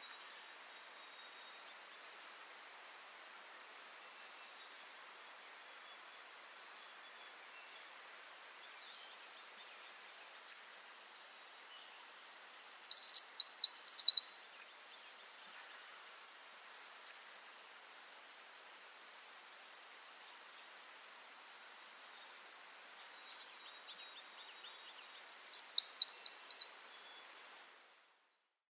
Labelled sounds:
Nashville Warbler (Leiothlypis ruficapilla)
- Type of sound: song